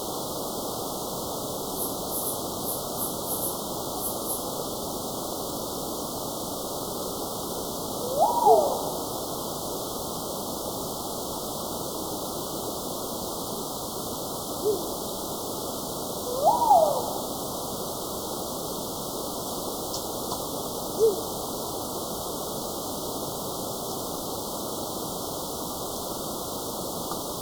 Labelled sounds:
African Wood Owl (Strix woodfordii)
- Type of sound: song